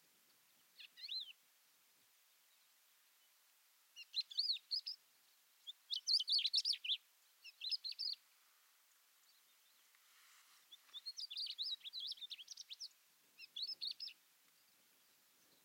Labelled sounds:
Thekla's Lark (Galerida theklae)